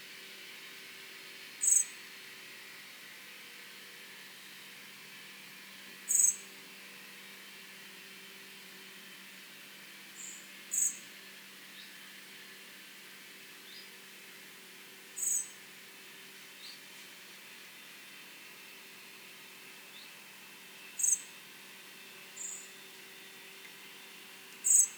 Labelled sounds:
Common Blackbird (Turdus merula)